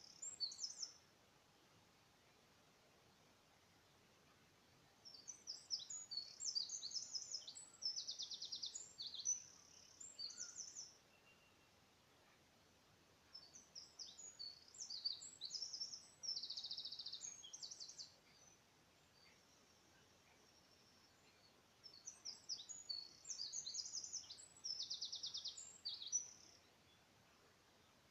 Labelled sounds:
Eurasian Wren (Troglodytes troglodytes)
- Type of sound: Song